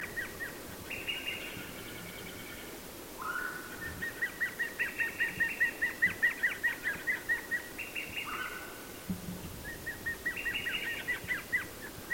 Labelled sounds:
Mountain Quail (Oreortyx pictus)
- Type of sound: call
- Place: Winston Springs, San Gabriel Mountains, Los Angeles County, California, United States
- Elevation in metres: 2000
- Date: 2015-04-30 19:36
- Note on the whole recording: Multiple calls by mountain quail. Loud calls by an olive-sided flycatcher are also audible. Recorded shortly after sunset. Equipment: Olympus LS-10, Sennheiser ME62 microphone, and a Telinga 22 inch dish. Modifications to the file: none